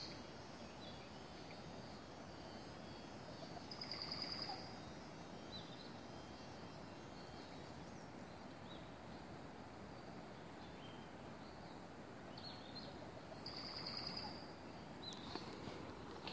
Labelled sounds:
Dusky-green Oropendola (Psarocolius atrovirens)
- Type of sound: song